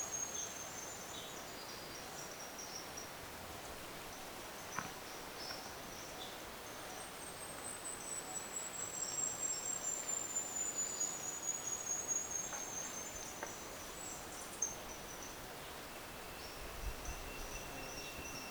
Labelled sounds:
Indigo Flowerpiercer (Diglossa indigotica)
- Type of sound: song